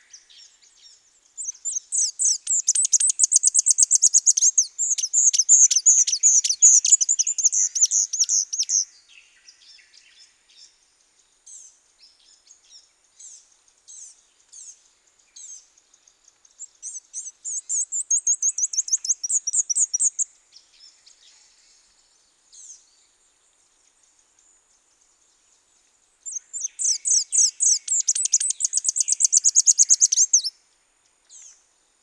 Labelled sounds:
Western Spindalis (Spindalis zena)
- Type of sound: song